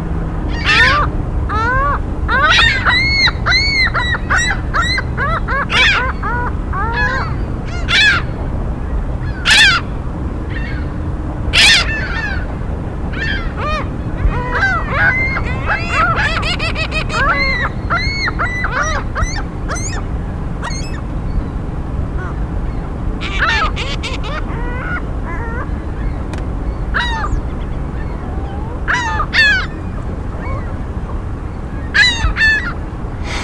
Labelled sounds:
Ring-billed Gull (Larus delawarensis)
- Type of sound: call